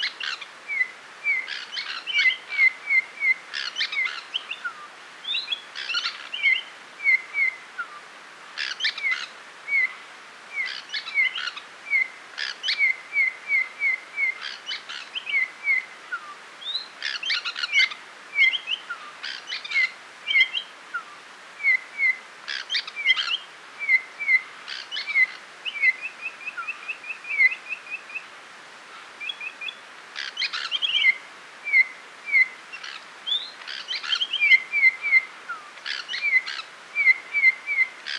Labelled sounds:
Piratic Flycatcher (Legatus leucophaius)